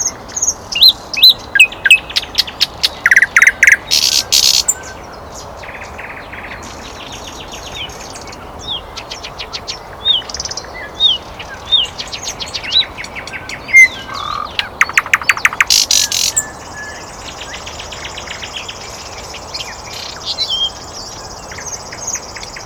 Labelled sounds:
Thrush Nightingale (Luscinia luscinia)
- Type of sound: song